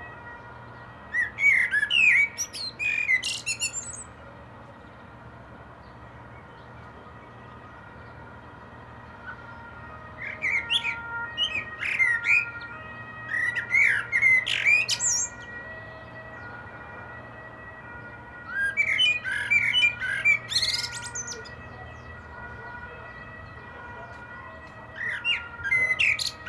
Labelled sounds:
Common Blackbird (Turdus merula)
- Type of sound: song